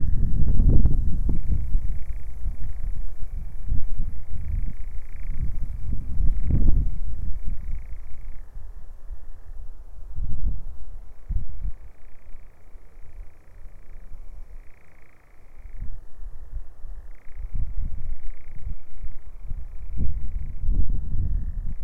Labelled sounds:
European Nightjar (Caprimulgus europaeus)
- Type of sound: song
- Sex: male
- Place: Great Britain (near Bournemouth), Dorset, England, United Kingdom
- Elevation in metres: 60
- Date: 2020-07-04 09:30
- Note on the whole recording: Unmodified recording using Tascam DR-05x One churring on a local heathland